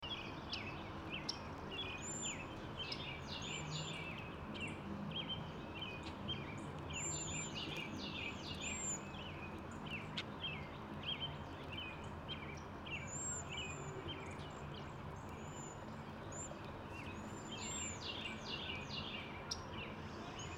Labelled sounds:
Cedar Waxwing (Bombycilla cedrorum)
- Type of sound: call, flight call
- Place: Southaven, DeSoto County, Mississippi, United States
- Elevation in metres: 110
- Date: 2016-03-11 16:30
- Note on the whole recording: Backyard flock flew in. Crackling noise is them eating something on the American Elm tree they landed in